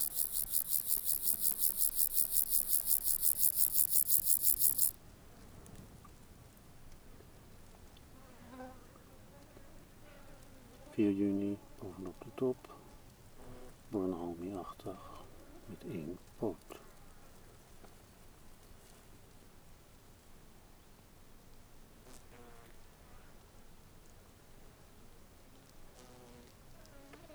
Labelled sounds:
Heath Grasshopper (Chorthippus vagans)
- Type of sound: calling song